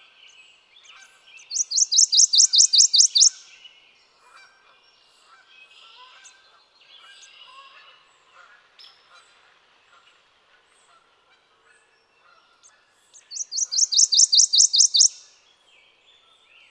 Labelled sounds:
Prothonotary Warbler (Protonotaria citrea)